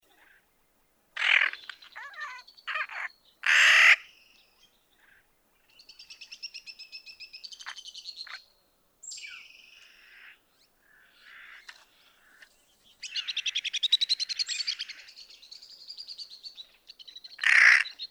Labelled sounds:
Clark's Nutcracker (Nucifraga columbiana)
- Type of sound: whisper song and calls
- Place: Black Mountain, Conejos Co., Colorado, United States
- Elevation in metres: 3250
- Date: 2012-06-30 07:30
- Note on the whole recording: natural vocalization from a bird sitting on top of a Bristlecone Pine. This bird was part of a group of 15-20 birds moving through a grove of Bristlecone pines in cone and feeding on the seeds, after most of the group had flown on